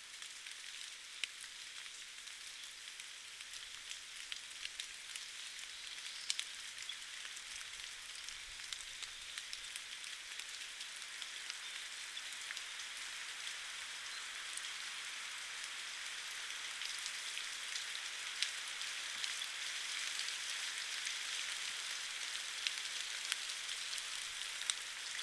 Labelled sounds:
Purple Finch (Haemorhous purpureus)
- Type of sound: song